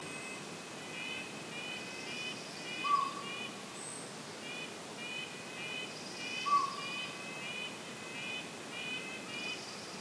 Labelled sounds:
Northern Pygmy Owl (Glaucidium californicum)
- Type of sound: call
- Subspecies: californicum
- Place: Six Rivers National Forest, Humboldt County, California, United States
- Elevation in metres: 1400
- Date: 2015-03-27 09:04
- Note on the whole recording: This nearly 3 minute recording documents approximately 35 toots of an unseen Northern Pygmy-Owl (Pacific). This bird appeared to be calling from the top of a grove of conifers. This recording was made with an iPhone 5s with a Sennheiser shotgun microphone and Røde Rec application. This recording has not been edited in any manner